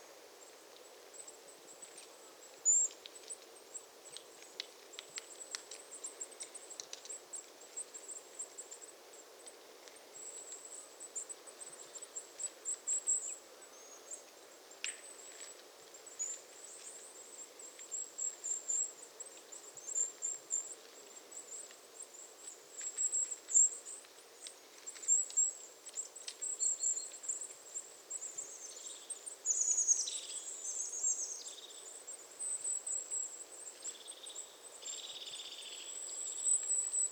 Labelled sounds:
Goldcrest (Regulus regulus)